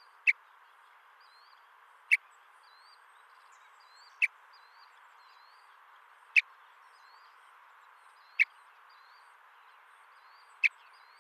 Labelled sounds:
Western Meadowlark (Sturnella neglecta)
- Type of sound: call